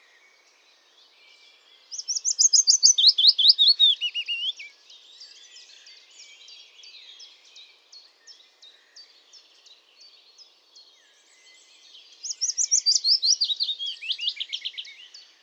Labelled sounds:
Willow Warbler (Phylloscopus trochilus)
- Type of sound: song
- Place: Ville-d'Avray, Hauts-de-Seine, Île-de-France, France
- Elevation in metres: 130
- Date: 2020-04-23 07:00